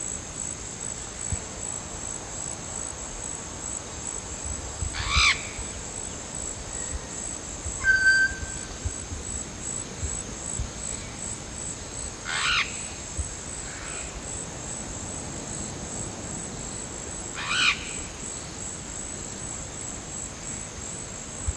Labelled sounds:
Eclectus Parrot (Eclectus roratus)
- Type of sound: song